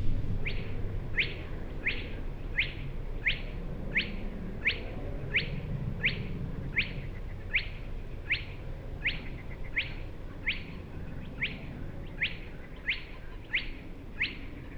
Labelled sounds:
Spotted Crake (Porzana porzana)
- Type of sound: song
- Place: Arrondissement Leuven (near Scherpenheuvel-Zichem), Vlaams-Brabant, Vlaams Gewest, Belgium
- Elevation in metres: 20
- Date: 2023-05-16 22:30